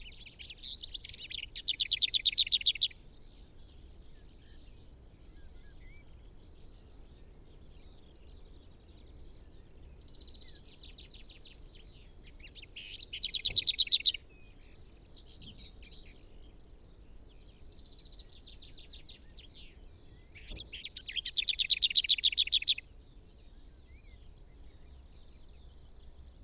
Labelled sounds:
Lesser Whitethroat (Curruca curruca)
- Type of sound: song